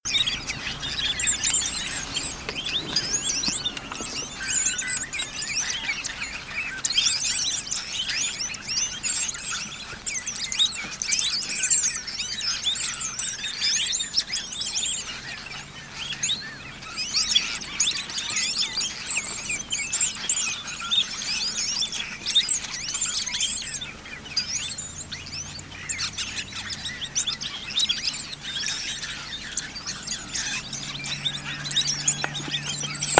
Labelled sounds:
Wattled Starling (Creatophora cinerea)
- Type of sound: call, song
- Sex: female, male
- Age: juvenile
- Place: Aberdeen Plain, Western District, Eastern Cape, South Africa
- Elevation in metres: 190
- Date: 2015-09-26 11:00
- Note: Calls given by a large flock of birds. Most adults were in breeding plumage and males were displaying to females. Some nests were found nearby